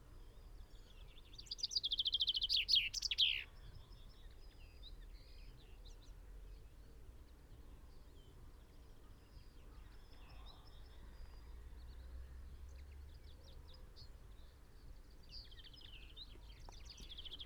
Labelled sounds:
Common Chaffinch (Fringilla coelebs)
- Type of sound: song